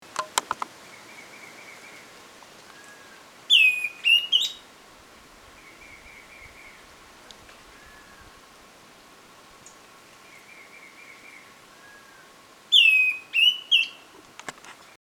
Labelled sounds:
Greenish Schiffornis (Schiffornis virescens)
- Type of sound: song
- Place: Serra do Navio. Luminárias, Minas Gerais, Brazil
- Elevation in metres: 1250
- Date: 2012-09-15